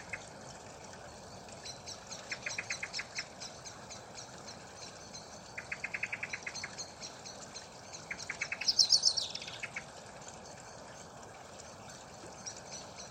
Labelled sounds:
Common Blackbird (Turdus merula)
- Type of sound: alarm call